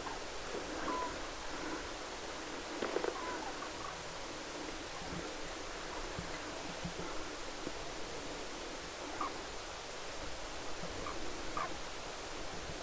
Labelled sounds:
Common Crane (Grus grus)
- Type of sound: call